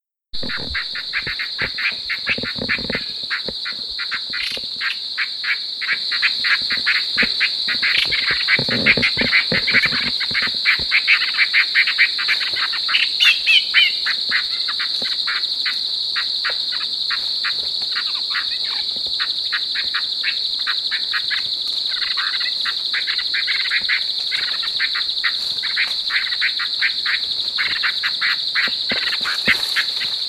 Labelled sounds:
Tanzanian Illadopsis (Illadopsis distans)
- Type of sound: call
- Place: Amani_East_Usambara_Tanzania, Tanzania
- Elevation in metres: 1006
- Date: 2022-05-23 11:49